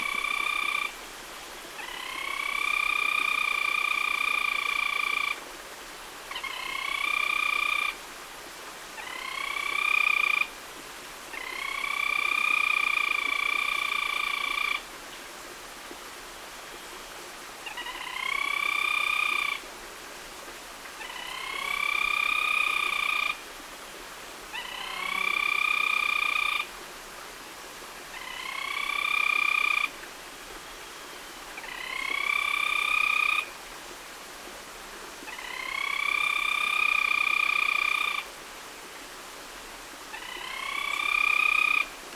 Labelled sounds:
Spillmann's Tapaculo (Scytalopus spillmanni)
- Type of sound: song
- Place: Below Hotel Termales de Ruiz, Colombia
- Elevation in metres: 3400
- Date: 2016-02-02 10:00